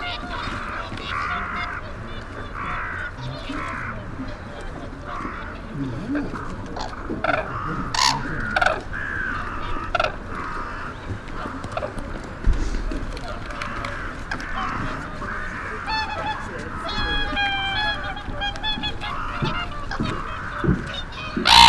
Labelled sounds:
Red-crowned Crane (Grus japonensis)